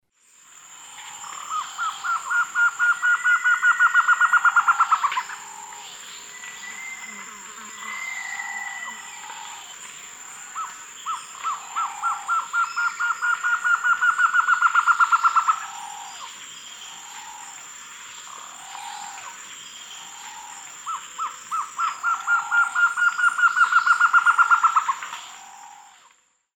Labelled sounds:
White-tailed Trogon (Trogon chionurus)
- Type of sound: song
- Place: Esmeraldas: Playa de Oro, village and vicinity, Río Santiago, Ecuador
- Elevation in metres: 60
- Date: 1996-09-26